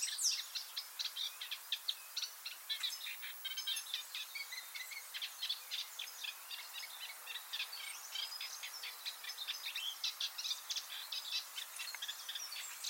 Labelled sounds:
Eurasian Reed Warbler (Acrocephalus scirpaceus)
- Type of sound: song